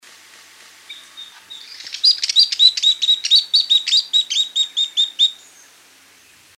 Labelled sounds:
Des Murs's Wiretail (Sylviorthorhynchus desmurii)
- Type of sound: call
- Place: Piedra Azul Alto, Puerto Montt, Llanquihue, Los Lagos, Chile
- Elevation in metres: 100
- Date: 2020-03-01 12:30
- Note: DCB 804-5